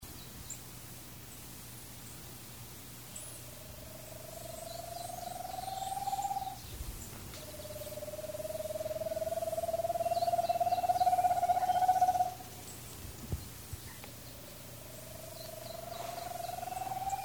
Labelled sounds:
Undulated Antpitta (Grallaria squamigera)
- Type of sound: song
- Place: Bosque Paja Blanca, Chota, Cajamarca, Peru
- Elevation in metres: 2900
- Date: 2007-08-06 07:00
- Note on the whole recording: Counter-singing between two birds, one of which is the same as in XC132123, in response to more playback. The nearer bird flew from one treetop (4-6m up) to another after cut ends. Foggy